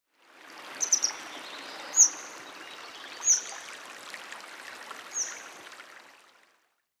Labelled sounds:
Grey Wagtail (Motacilla cinerea)
- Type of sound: flight call
- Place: Khakestar, Razavi Khorasan Province, Iran
- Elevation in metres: 1600
- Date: 2022-05-02 08:00